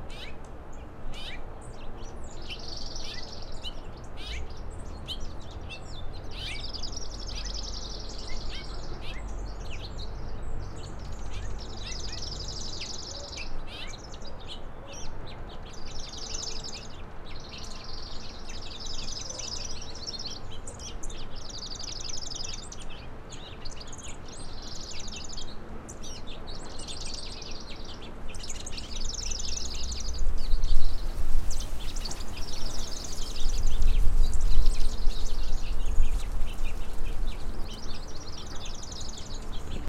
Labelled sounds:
Dark-eyed Junco (Junco hyemalis)